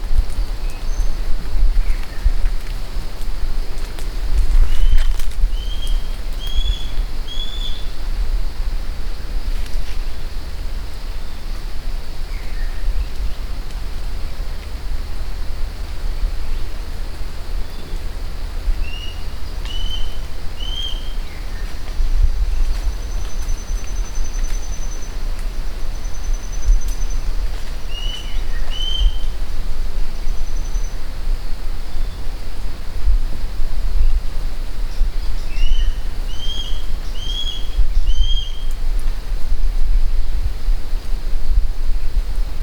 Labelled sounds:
Harris's Hawk (Parabuteo unicinctus)
- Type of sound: song
- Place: Pinheiros, Espírito Santo, Brazil
- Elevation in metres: 150
- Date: 2019-09-26 08:49